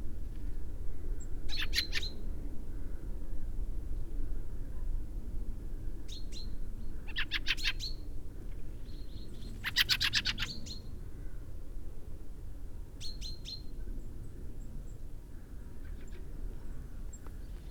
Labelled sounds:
Fieldfare (Turdus pilaris)
- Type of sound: call